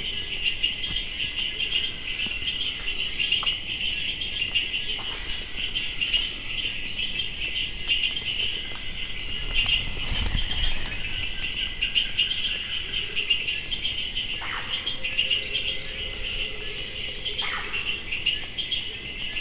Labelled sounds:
Speckled Spinetail (Cranioleuca gutturata)
- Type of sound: song